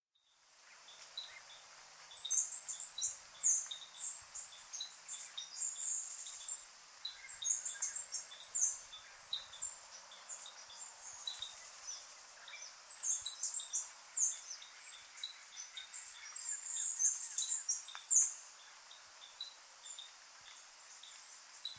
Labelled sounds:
Chestnut-capped Brushfinch (Arremon brunneinucha)
- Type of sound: song
- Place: Abra Patricia road, San Martín, Peru
- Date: 2008-01-05 07:15
- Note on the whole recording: ID certainty 100%. (Archiv. tape 526 side A track 97 seq. A)